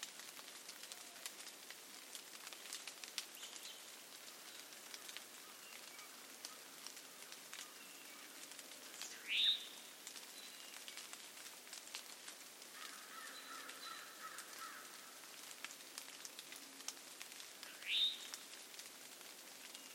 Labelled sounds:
Eastern Towhee (Pipilo erythrophthalmus)
- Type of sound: call